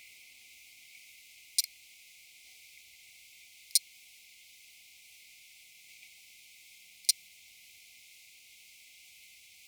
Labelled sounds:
Speckled Bush-cricket (Leptophyes punctatissima)
- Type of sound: calling song
- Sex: male
- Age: adult
- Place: Khalkidhiki, Cholomon-Geb. Passhöhe d.Strasse, Greece
- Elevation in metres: 950
- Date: 1979-08-22
- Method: studio recording
- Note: Filename: lepu7907.wav; tape no.: U14g